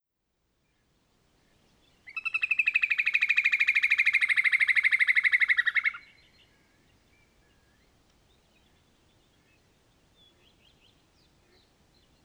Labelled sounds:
Eurasian Whimbrel (Numenius phaeopus)
- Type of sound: call
- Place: Gransjön, Vilhelmina Municipality, Västerbotten County, Sweden
- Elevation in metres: 550
- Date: 2022-06-08 06:00
- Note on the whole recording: Unattended recording at breeding site